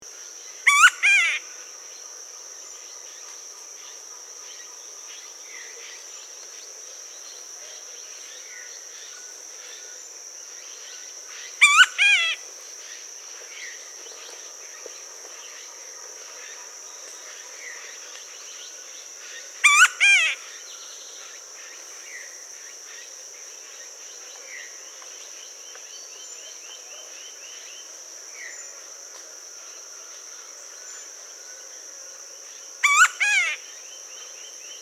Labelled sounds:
Scaly-breasted Woodpecker (Celeus grammicus)
- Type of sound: call
- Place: Cristalino Jungle Lodge, MT, Brazil
- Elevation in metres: 250
- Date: 2009-09-10 07:50